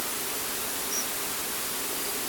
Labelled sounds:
European Pied Flycatcher (Ficedula hypoleuca)
- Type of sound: flight call, nocturnal flight call
- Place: Cabranosa, Sagres, Vila do Bispo, Faro, Portugal
- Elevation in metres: 60
- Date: 2020-09-14 02:30